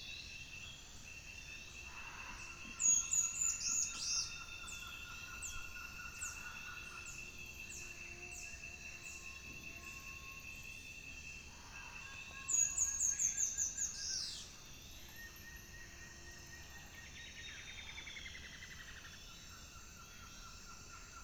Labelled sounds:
White-eyed Stipplethroat (Epinecrophylla leucophthalma)
- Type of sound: ? song